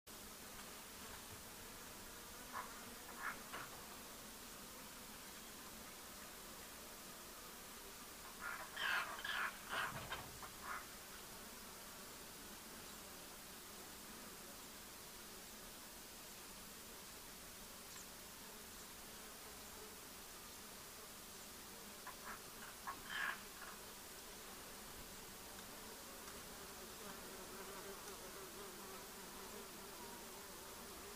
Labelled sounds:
European Roller (Coracias garrulus)
- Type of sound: call
- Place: la lantejuela, sevilla, andalucía, Spain
- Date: 2016-04-07